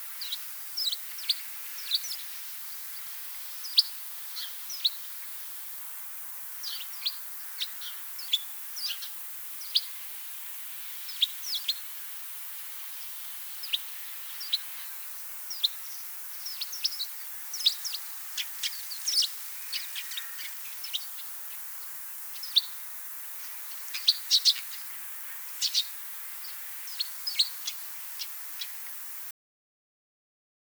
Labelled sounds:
Eurasian Tree Sparrow (Passer montanus)